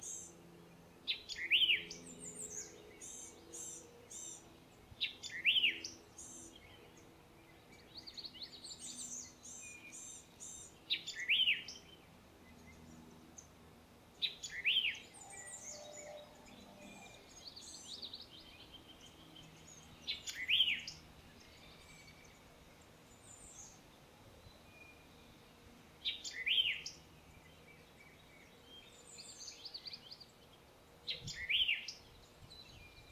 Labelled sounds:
White-eyed Vireo (Vireo griseus)
- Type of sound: song
- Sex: male
- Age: adult
- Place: Miami Township (near North Bend), Hamilton County, Ohio, United States
- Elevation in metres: 160
- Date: 2021-04-30 10:36
- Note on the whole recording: Male singing two different song types from low in honeysuckle